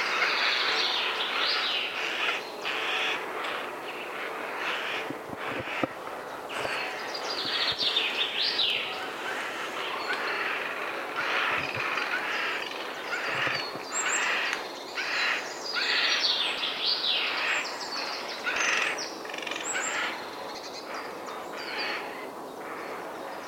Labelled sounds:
Eurasian Jay (Garrulus glandarius)